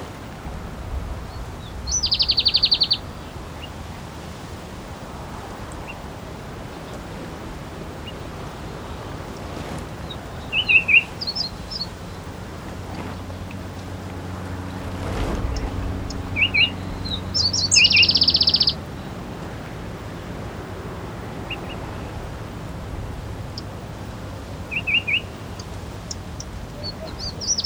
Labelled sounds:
Palestine Sunbird (Cinnyris osea)